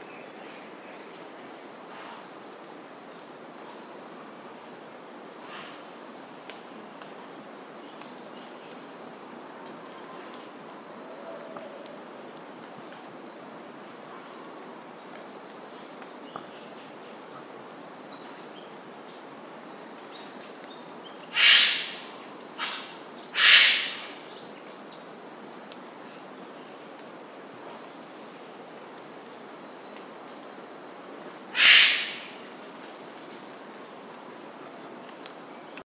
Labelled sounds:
Western Parotia (Parotia sefilata)
- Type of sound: call